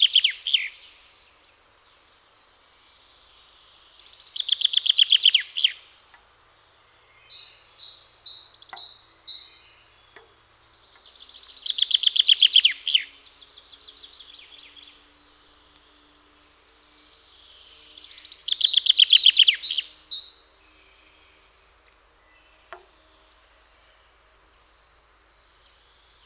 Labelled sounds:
Common Chaffinch (Fringilla coelebs)
- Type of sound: song